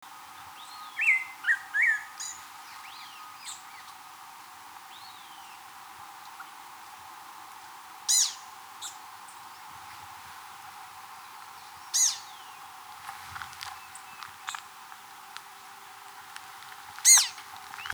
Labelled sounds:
Black-throated Grosbeak (Saltator fuliginosus)
- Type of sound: call, song
- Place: Telêmaco Borba, Paraná, Brazil
- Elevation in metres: 750
- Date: 2020-07-10 06:30
- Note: FCF 2872